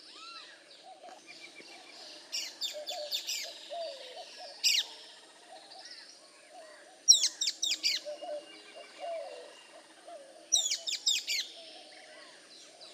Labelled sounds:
Social Flycatcher (Myiozetetes similis)
- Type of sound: call